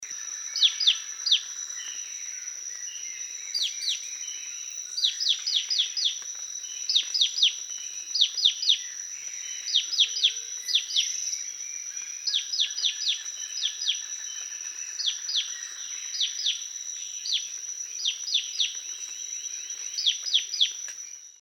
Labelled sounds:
Dot-winged Antwren (Microrhopias quixensis)
- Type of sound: call
- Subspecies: bicolor
- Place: Borba, Amazonas, Brazil
- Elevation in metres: 30
- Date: 2004-08-15 06:23
- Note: Scrub on edge of terra firme forest. Single male